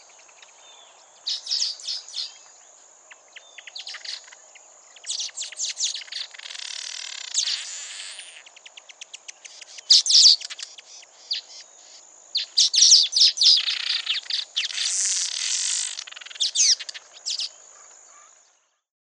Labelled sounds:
Southern Masked Weaver (Ploceus velatus)
- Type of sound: call